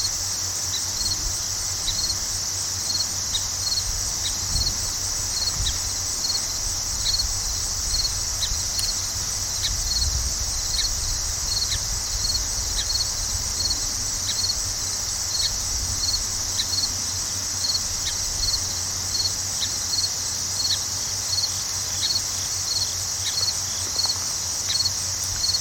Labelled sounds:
Song Sparrow (Melospiza melodia)
- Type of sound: call